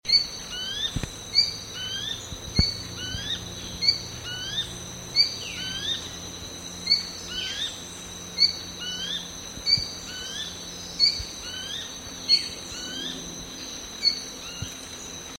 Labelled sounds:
Stripe-breasted Spinetail (Synallaxis cinnamomea)
- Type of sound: call
- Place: Blanchiseusse Road, Trinidad & Tobago
- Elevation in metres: 600
- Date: 2008-07-26 10:30
- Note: My life bird, came in to playback